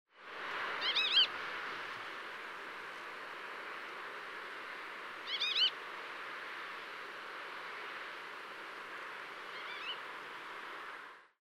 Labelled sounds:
Cape Bunting (Emberiza capensis)
- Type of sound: call
- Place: Bain's Kloof, Wellington, Western Cape, South Africa
- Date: 2017-09-17 14:00